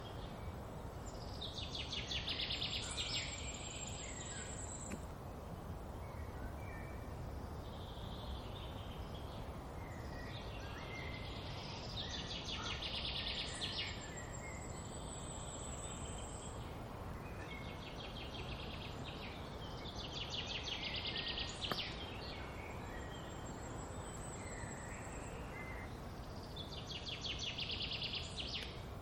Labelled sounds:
Common Chaffinch (Fringilla coelebs)
- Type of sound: call, song
- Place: Region Hannover (near Uetze), Niedersachsen, Germany
- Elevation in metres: 70
- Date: 2021-05-22 14:36
- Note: Tascam DR-05X – recording modified (-4DB) due to strong wind. Recorded in dense forest